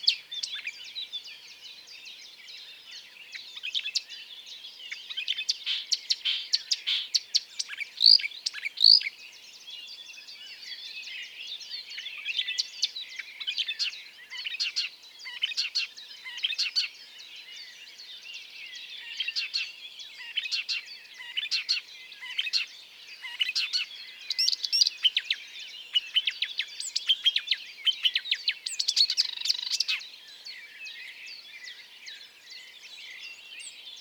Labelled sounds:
Marsh Warbler (Acrocephalus palustris)